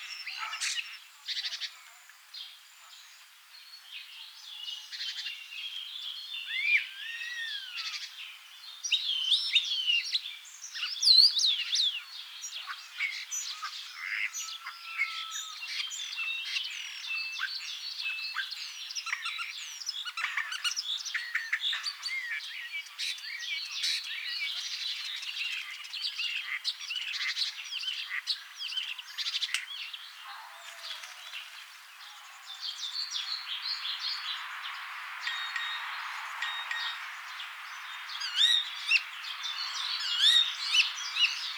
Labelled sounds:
Common Starling (Sturnus vulgaris)
- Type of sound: song